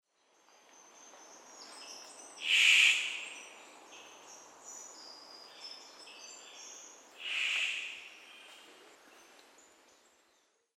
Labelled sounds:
Victoria's Riflebird (Ptiloris victoriae)
- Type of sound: call
- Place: Daintree National Park, Queensland, Australia
- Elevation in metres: 80
- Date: 2015-08-16 11:00